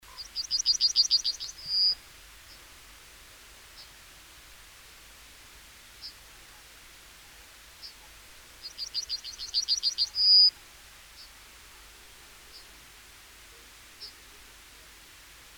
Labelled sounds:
Yellowhammer (Emberiza citrinella)
- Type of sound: call, song
- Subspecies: citrinella
- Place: Domaniewice (near Krępa), Łowicz County, Lodzkie, Poland
- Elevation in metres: 90
- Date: 2013-03-24 17:30